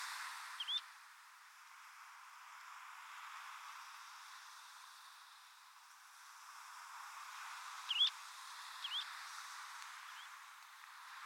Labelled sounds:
Semipalmated Plover (Charadrius semipalmatus)
- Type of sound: call
- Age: juvenile
- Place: Sandy Hook, Monmouth Co., NJ, United States
- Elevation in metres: 0
- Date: 2022-09-03 08:00